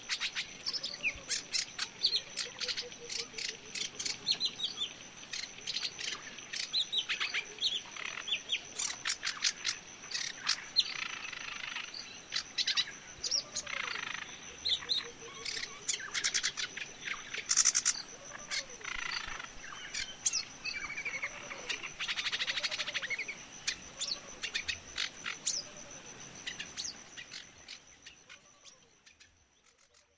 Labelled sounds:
Sedge Warbler (Acrocephalus schoenobaenus)
- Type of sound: song